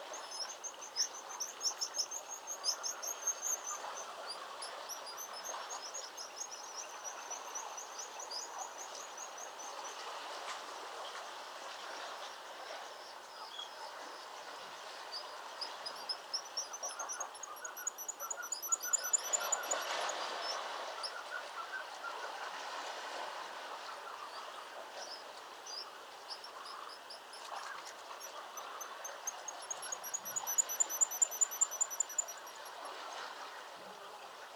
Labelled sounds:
Black Guillemot (Cepphus grylle)